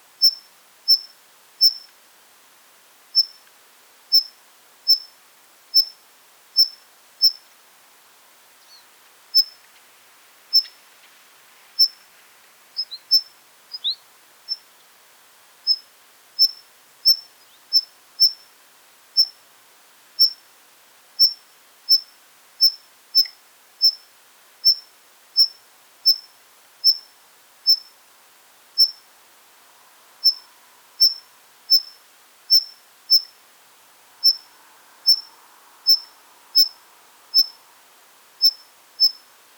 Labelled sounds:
Daurian Redstart (Phoenicurus auroreus)
- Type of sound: call